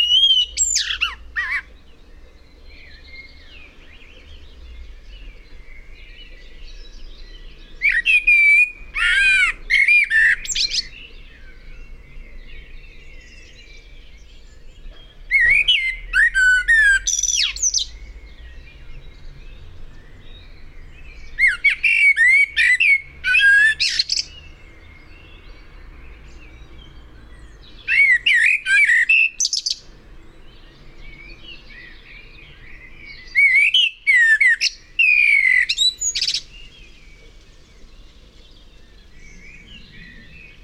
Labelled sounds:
Common Blackbird (Turdus merula)
- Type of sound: song